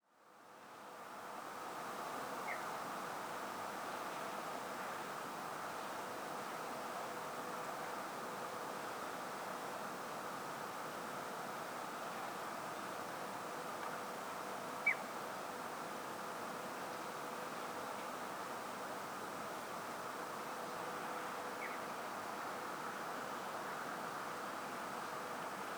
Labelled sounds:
Striated Heron (Butorides striata)
- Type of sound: call, flight call, nocturnal flight call
- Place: Tianlin Community, Shanghai, China
- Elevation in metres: 10
- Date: 2023-05-18 02:13